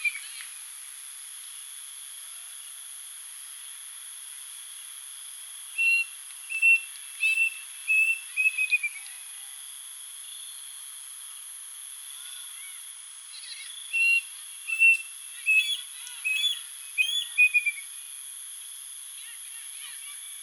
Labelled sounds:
Plaintive Cuckoo (Cacomantis merulinus)
- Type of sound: song